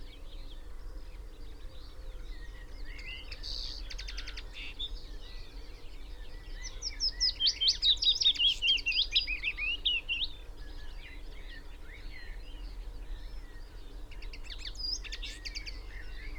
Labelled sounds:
Willow Warbler (Phylloscopus trochilus)
- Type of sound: song